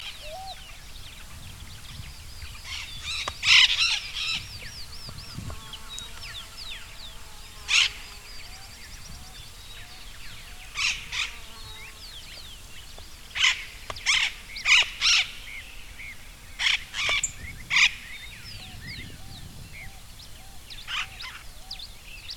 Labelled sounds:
Blue-crowned Parakeet (Thectocercus acuticaudatus)
- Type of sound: flight call
- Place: Canudos, Bahia, Brazil
- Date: 2004-01-26 06:30
- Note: ID certainty 80%. (Archiv. tape 302 side A track 3 seq. B)